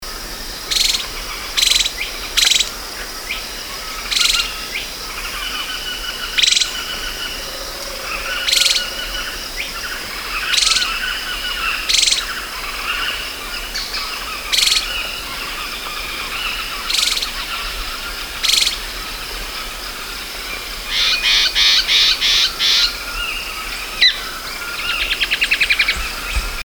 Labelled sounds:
White-flanked Antwren (Myrmotherula axillaris)
- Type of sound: call, song
- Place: Bolpebra, Nicolas Suarez, Pando Department, Bolivia
- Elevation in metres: 280
- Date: 2019-08-17 08:45